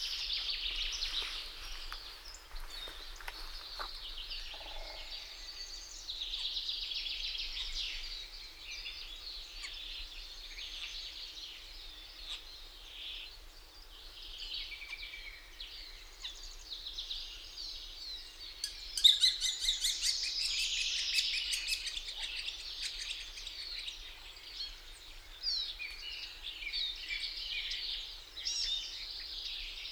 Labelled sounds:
Common Starling (Sturnus vulgaris)